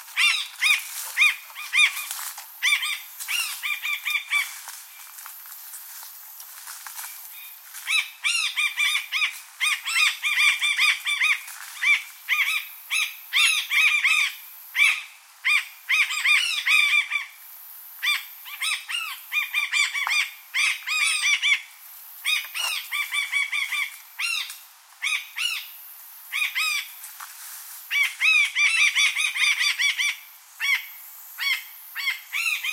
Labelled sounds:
Northern Mountain Cacique (Cacicus leucoramphus)
- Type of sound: call, song
- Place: AICA La Patasola, Vereda Boquía, Salento, Quindio, Colombia
- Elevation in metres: 2300
- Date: 2012-07-22 14:30
- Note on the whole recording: Ref OHM100U. Rewritten to XC128609. A Group of five birds two in Pinus plantation. 10-40m to Mic. Montane Forest